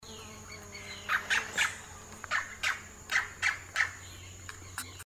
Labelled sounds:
Russet-backed Oropendola (Psarocolius angustifrons)
- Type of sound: alarm call, call, flight call
- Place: Vereda Santa Rita, Piamonte, Cauca, Colombia
- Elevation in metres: 300
- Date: 2020-08-11 10:30